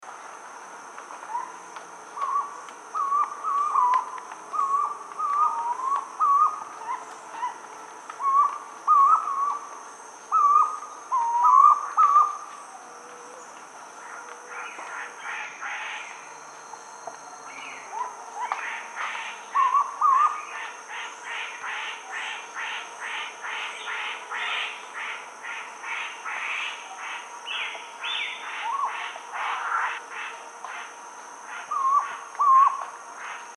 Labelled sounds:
Purple-throated Fruitcrow (Querula purpurata)
- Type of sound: song
- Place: La Selva Biological Station, Costa Rica
- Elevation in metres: 60
- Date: 2016-11-30 13:20